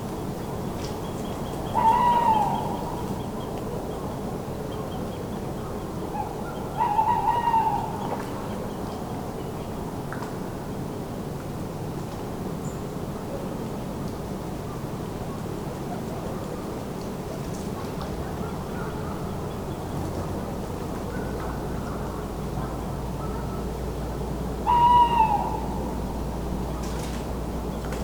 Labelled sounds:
Tawny Owl (Strix aluco)